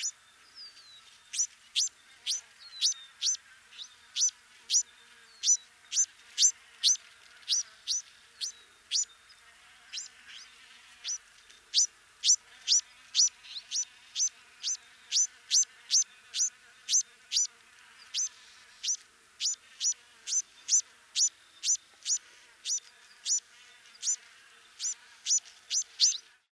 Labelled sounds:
Bewick's Wren (Thryomanes bewickii)